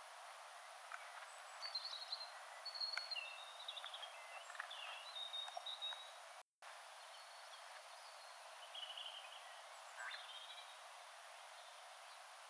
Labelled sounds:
European Nightjar (Caprimulgus europaeus)